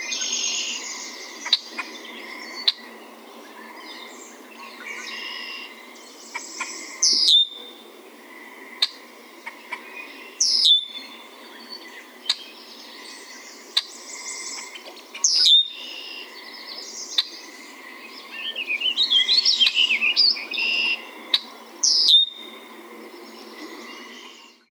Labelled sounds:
Red-winged Blackbird (Agelaius phoeniceus)
- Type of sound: call